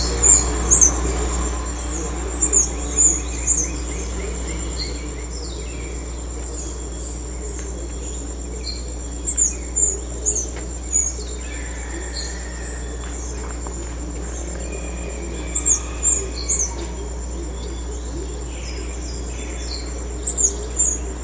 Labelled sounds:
Rufous-tailed Hummingbird (Amazilia tzacatl)
- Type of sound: song